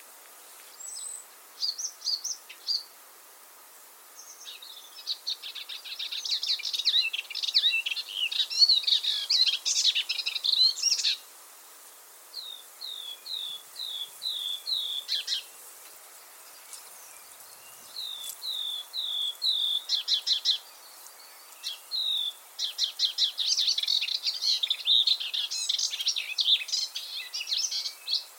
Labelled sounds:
Melodious Warbler (Hippolais polyglotta)
- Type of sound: song